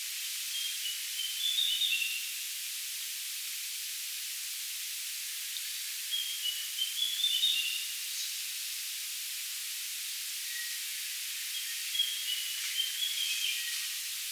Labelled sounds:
Sharpe's Akalat (Sheppardia sharpei)
- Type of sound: song
- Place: Dibililo camp, Mafwemiro forest, Mpwapwa, Dodoma Region, Tanzania
- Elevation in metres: 1972
- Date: 2019-06-08 06:48